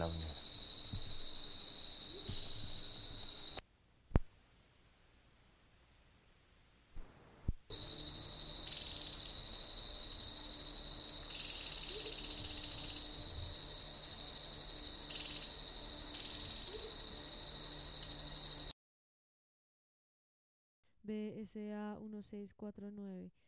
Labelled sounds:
Rufous-backed Stipplethroat (Epinecrophylla haematonota)